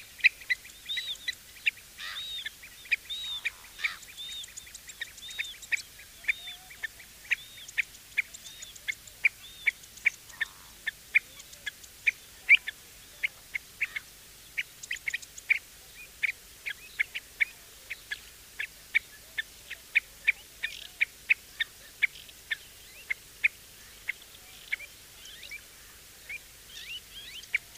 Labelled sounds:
Pied Avocet (Recurvirostra avosetta)
- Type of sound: call